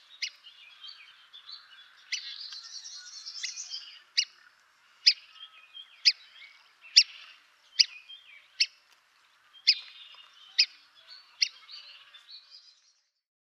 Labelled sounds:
Long-billed Pipit (Anthus similis)
- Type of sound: call